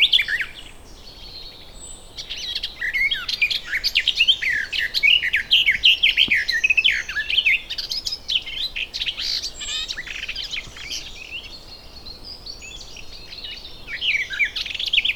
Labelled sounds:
Garden Warbler (Sylvia borin)
- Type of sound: song